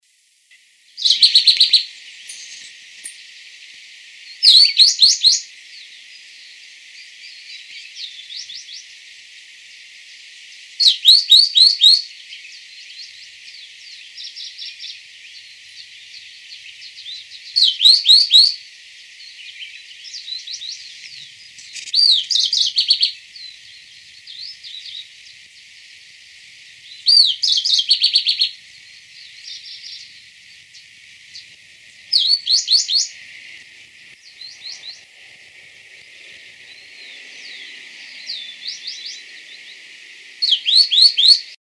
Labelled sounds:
Yellow-breasted Brushfinch (Atlapetes latinuchus)
- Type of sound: song
- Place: ECOAN Lodge, Abra Patricia, San Martín, Peru
- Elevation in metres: 2300
- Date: 2012-08-28